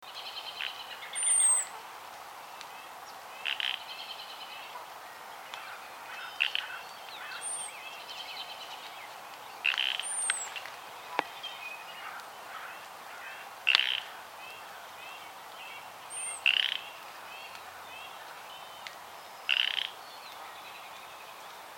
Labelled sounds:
American Robin (Turdus migratorius)
- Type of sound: call
- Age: adult
- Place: Tualatin River NWR, Washington County, Oregon, United States
- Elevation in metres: 40
- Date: 2019-04-14 13:35
- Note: Bird sitting on nest making the high thin call. Another bird calling in the background